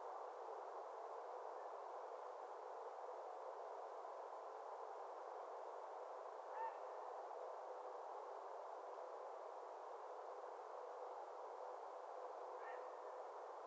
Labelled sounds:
Grey Heron (Ardea cinerea)
- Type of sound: flight call